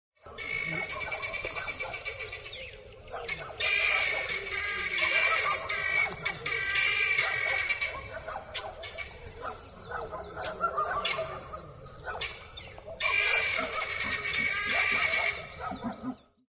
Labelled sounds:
Helmeted Guineafowl (Numida meleagris)
- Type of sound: alarm call
- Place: Lake Langano, Ethiopia
- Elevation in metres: 1590
- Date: 2011-02-17 07:45
- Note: Alarming because of the Verreaux Eagle Owl that can be heard at the end of the fragment